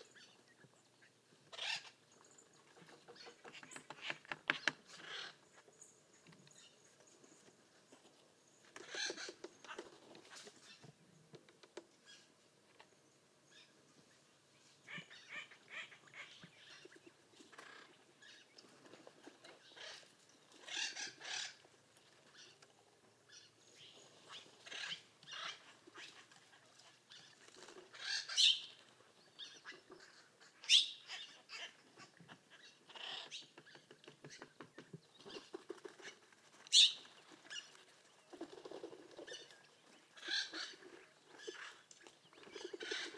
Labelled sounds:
Acorn Woodpecker (Melanerpes formicivorus)
- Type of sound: call